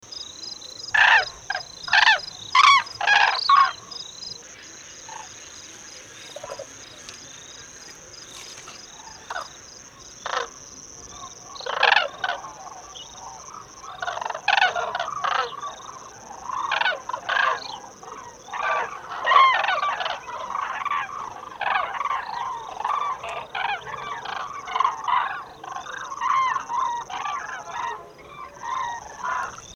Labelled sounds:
Common Crane (Grus grus)
- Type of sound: call
- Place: Lake Chelekleka, Ethiopia
- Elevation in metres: 1900
- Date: 2015-01-10 17:40
- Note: calls from a small flock of birds flying over the lake towards a communal roost, where hundreds more were already on the ground